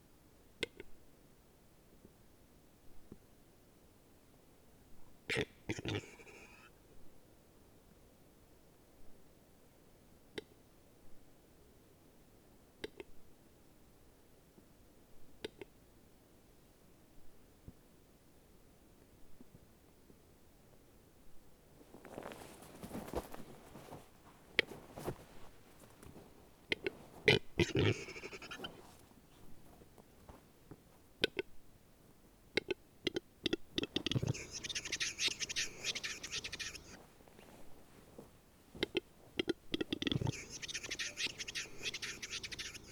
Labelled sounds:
Western Capercaillie (Tetrao urogallus)
- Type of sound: song
- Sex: male
- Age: adult
- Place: Purtsi, Elva Parish, Valga maakond, Estonia
- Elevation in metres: 70
- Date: 2020-02-15 10:00
- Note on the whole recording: Of a "mad" individual. The bird was found by chance in the forest and gradually approached and "attacked" us. I left the recorder on the ground for a while. Wings dragging on the ground at the end of the recording